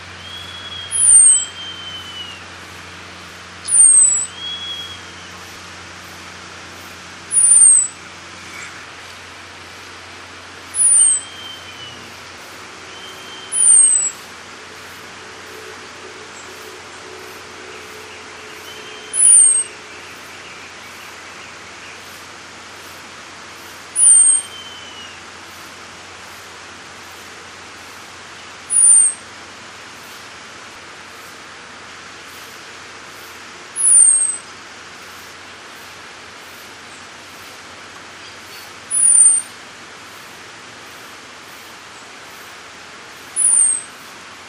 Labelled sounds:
Pale-breasted Thrush (Turdus leucomelas)
- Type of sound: call
- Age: adult
- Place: Setor Samambaia, mata seca, perto da UFG-Agronomia, Goiânia-Goiás, Brazil
- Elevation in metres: 750
- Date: 2021-08-24 6:42